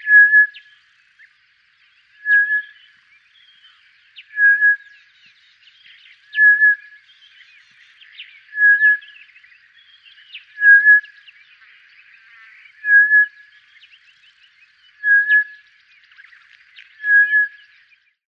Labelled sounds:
Southern Boubou (Laniarius ferrugineus)
- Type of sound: song